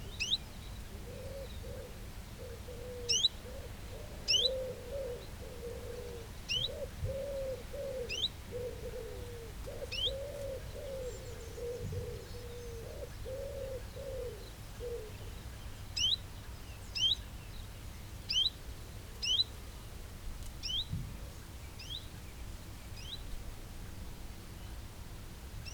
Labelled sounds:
Common Chiffchaff (Phylloscopus collybita)
- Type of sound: call